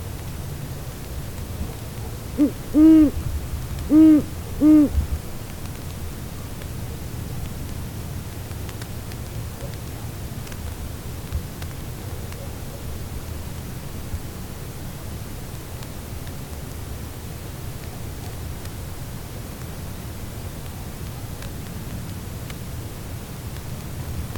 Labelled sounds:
Great Horned Owl (Bubo virginianus)
- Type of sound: call
- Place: Chaney Trail/2N50 intersection, Angeles National Forest, Los Angeles County, California, United States
- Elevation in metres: 650
- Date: 2018-03-06 19:29